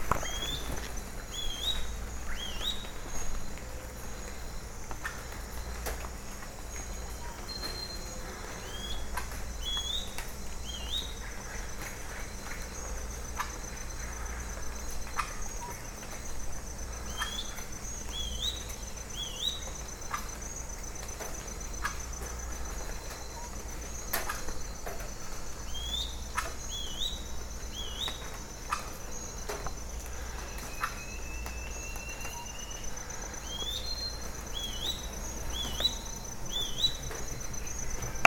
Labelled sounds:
Grey-crowned Flatbill (Tolmomyias poliocephalus)
- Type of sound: song
- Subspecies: poliocephalus
- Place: Napo: "Yachana Lodge", Ecuador
- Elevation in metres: 350
- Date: 2016-04-24 07:00